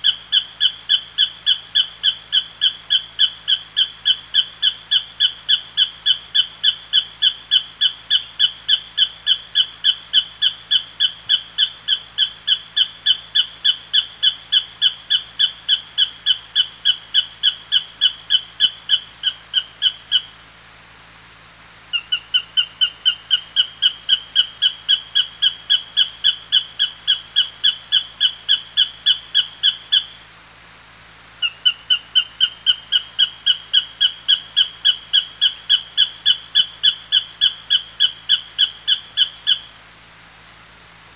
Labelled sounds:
Choco Tapaculo (Scytalopus chocoensis)
- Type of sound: song